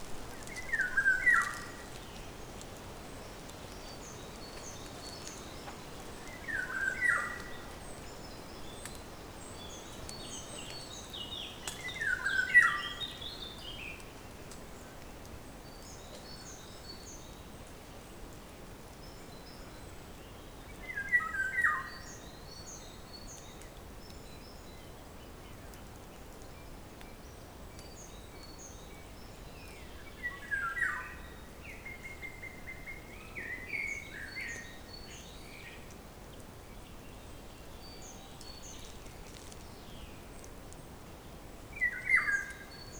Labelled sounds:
Eurasian Golden Oriole (Oriolus oriolus)
- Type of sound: song
- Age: adult
- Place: Kosd, Vác District, Pest County, Hungary
- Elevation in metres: 170
- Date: 2013-04-28 15:00
- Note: Not modified. From the canopy of an oak woodland